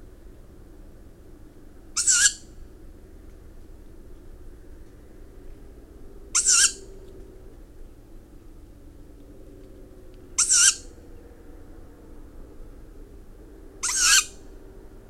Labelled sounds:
Tawny Owl (Strix aluco)
- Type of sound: begging call